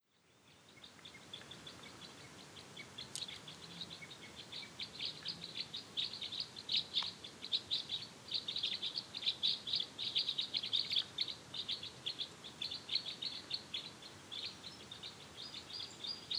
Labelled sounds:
Red Crossbill (Loxia curvirostra)
- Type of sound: flight call
- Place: Vindeln, Vindeln Municipality, Västerbottens län, Sweden
- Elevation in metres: 170
- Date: 2022-01-21 13:00